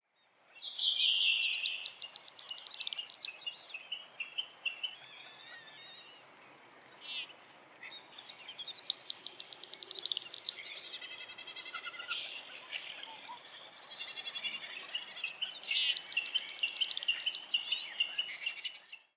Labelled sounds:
Great Snipe (Gallinago media)
- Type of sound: song
- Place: Brånsjön, Vännäs, Västerbotten County, Sweden
- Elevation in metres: 70
- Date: 2023-05-13 00:00